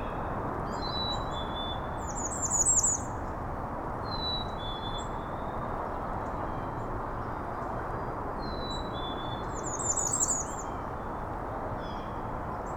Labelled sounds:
Bay-breasted Warbler (Setophaga castanea)
- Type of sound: song